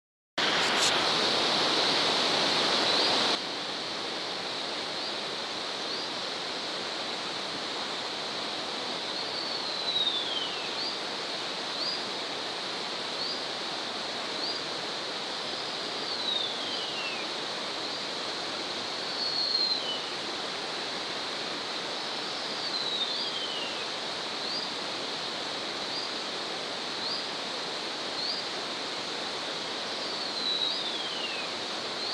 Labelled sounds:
Tawny Fish Owl (Ketupa flavipes)
- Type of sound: call
- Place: Tang Jia He Nature Reserve, Sichuan. Near entrance, China
- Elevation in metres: 1300
- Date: 2016-05-30 19:00
- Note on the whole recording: Calls from one of two adults, accompanied by a well-grown juvenile that was perched on the opposite of the river (from which much background noise)